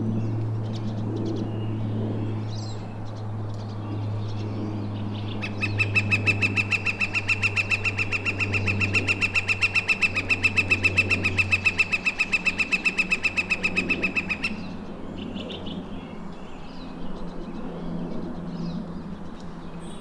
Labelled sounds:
Northern Flicker (Colaptes auratus)
- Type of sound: song